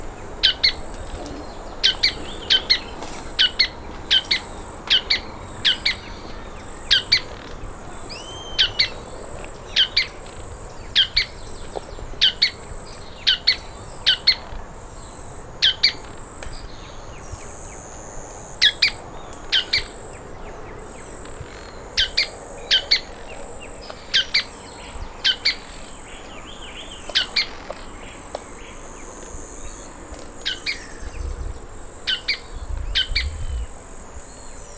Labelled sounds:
Hoary-throated Spinetail (Synallaxis kollari)
- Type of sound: song
- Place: left bank of Rio Uraricuera, just east of BR-174, Roraima, Brazil
- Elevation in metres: 80
- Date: 2017-01-26 07:30